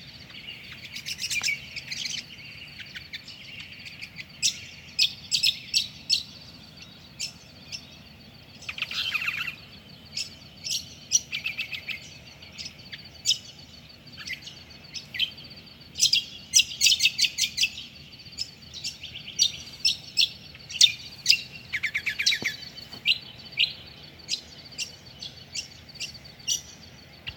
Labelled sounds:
Brown Honeyeater (Lichmera indistincta)
- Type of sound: dawn song